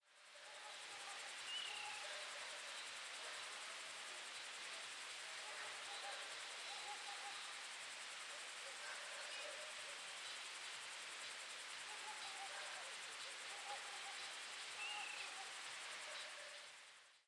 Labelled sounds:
Water Rail (Rallus aquaticus)
- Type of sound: flight call
- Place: Gmina Ustrzyki Dolne (near Brzegi Dolne), bieszczadzki, Województwo podkarpackie, Poland
- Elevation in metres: 440
- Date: 2019-08-03 00:10
- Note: Recorded at night in the small mountain village, high and low pass filters, ZOOM H1